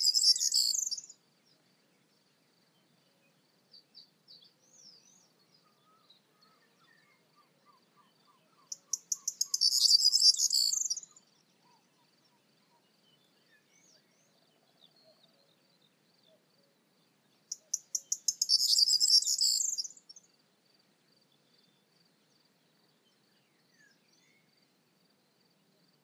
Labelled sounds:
Corn Bunting (Emberiza calandra)
- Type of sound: song